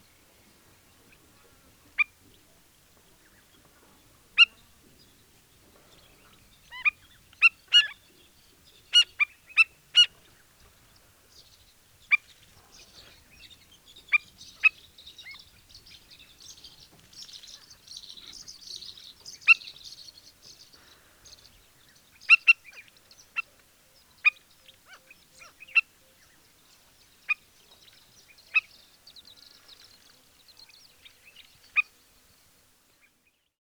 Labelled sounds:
African Skimmer (Rynchops flavirostris)
- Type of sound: call